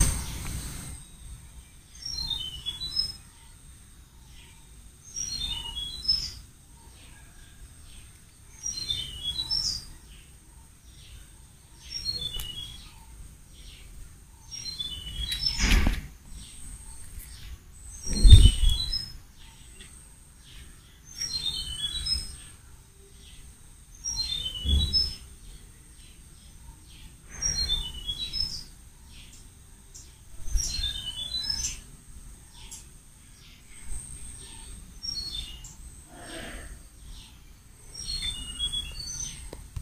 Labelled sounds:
Tickell's Blue Flycatcher (Cyornis tickelliae)
- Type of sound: call, flight call, song
- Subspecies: jerdoni
- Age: adult
- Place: Watapuluwa, Kandy, Sri Lanka
- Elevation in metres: 480
- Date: 2021-04-28 09:00